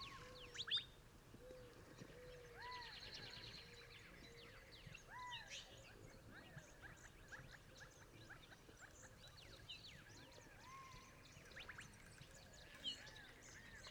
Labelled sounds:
Curve-billed Thrasher (Toxostoma curvirostre)